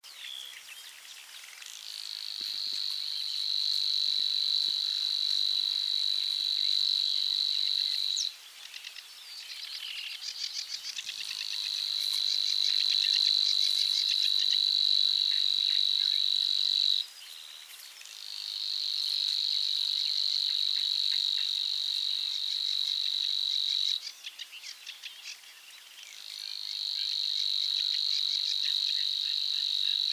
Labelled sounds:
Savi's Warbler (Locustella luscinioides)
- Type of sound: song
- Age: adult
- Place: Way N of "Schwedter Querfahrt" from Lock to Oder, Germany
- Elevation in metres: 0
- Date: 2021-05-16 10:50